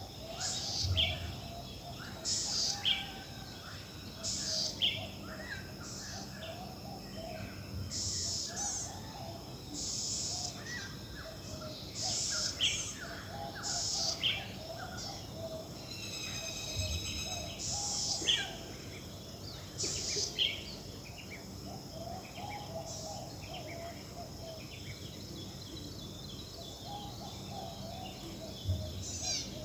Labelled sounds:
Golden-headed Cisticola (Cisticola exilis)
- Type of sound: song